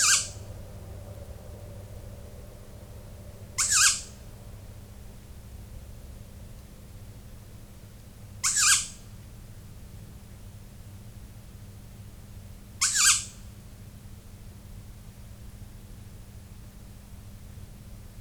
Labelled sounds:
Tawny Owl (Strix aluco)
- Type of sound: begging call